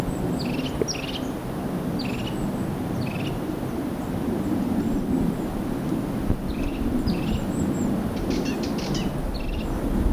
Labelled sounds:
European Crested Tit (Lophophanes cristatus)
- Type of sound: call
- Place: El Garraf (near Sitges), Barcelona, Catalunya, Spain
- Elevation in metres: 340
- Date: 2019-03-02 02:00